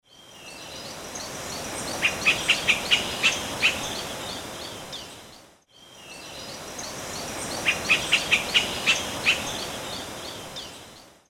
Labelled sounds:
Yellow-rumped Cacique (Cacicus cela)
- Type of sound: call
- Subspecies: flavicrissus
- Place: Guayas: Cerro Blanco, Ecuador
- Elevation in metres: 50